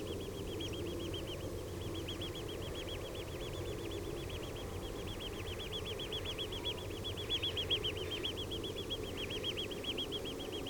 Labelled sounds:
Common Scoter (Melanitta nigra)